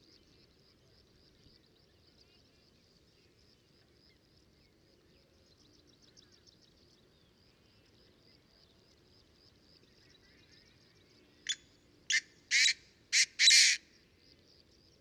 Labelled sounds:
Painted Francolin (Francolinus pictus)
- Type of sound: call